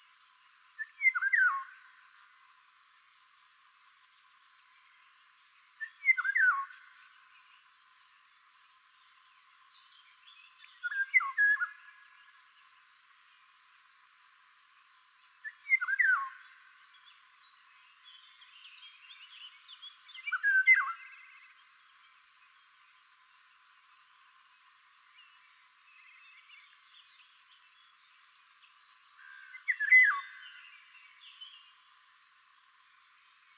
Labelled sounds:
Eurasian Golden Oriole (Oriolus oriolus)
- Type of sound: song